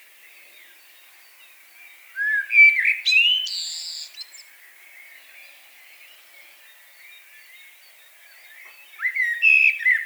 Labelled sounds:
Common Blackbird (Turdus merula)